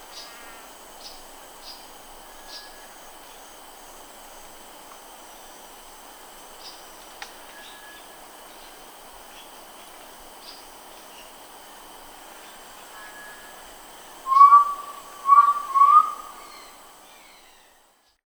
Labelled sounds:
Undulated Tinamou (Crypturellus undulatus)
- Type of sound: canto